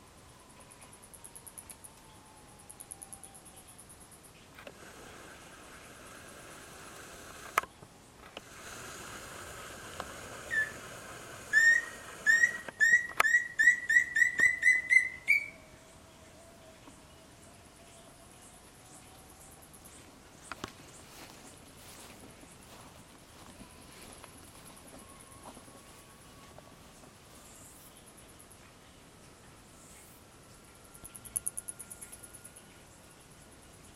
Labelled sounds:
Chestnut-naped Antpitta (Grallaria nuchalis)
- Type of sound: song